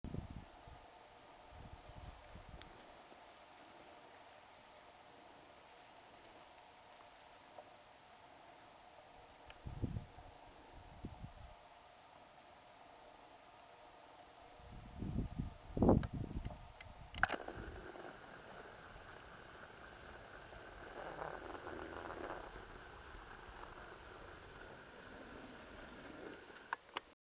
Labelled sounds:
Buffy Helmetcrest (Oxypogon stuebelii)
- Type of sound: call
- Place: Murillo, Tolima, Colombia
- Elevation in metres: 4000
- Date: 2014-03-19 11:00
- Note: Male over an Espeletia sp